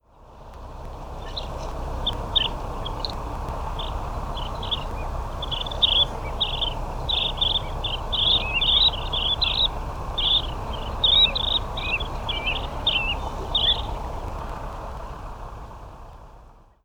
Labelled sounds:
Curlew Sandpiper (Calidris ferruginea)
- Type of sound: Charadrius hiaticula, Merops apiaster, call
- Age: adult
- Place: Cassano All’Ionio, Province of Cosenza, Calabria, Italy
- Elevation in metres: 0
- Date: 2022-05-20 18:14
- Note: Individuals migrating to a stopover site